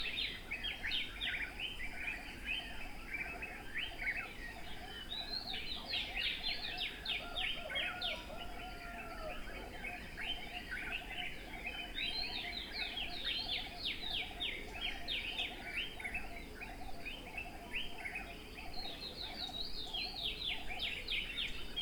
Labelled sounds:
Vinaceous Dove (Streptopelia vinacea)
- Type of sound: song
- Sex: male
- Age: adult
- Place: Mbam et Djerem National Park, WCS headquarters, Cameroon
- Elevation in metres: 850
- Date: 2019-03-03 05:30
- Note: Many males heard and seen from the camp in savanna woodland. Recording distance was 20 meters , probably